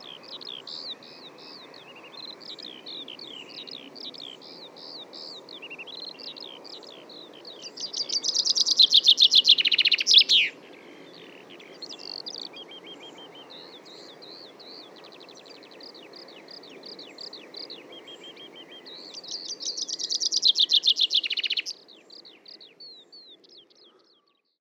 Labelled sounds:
Common Chaffinch (Fringilla coelebs)
- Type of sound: song